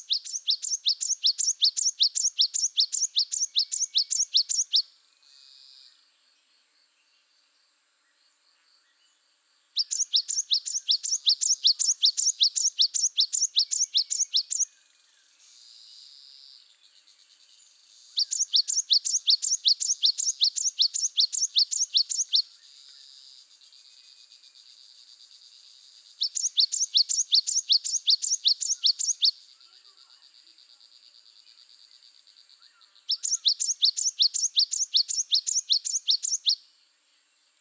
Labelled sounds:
Japanese Tit (Parus minor)
- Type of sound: song